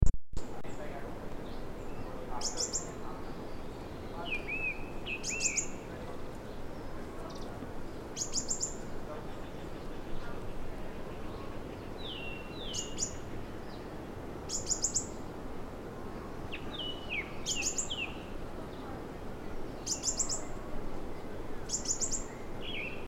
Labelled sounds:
Mrs. Gould's Sunbird (Aethopyga gouldiae)
- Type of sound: call
- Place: Mandal, Chamoli, Uttarakhand, India
- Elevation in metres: 2200
- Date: 2015-04-18 07:00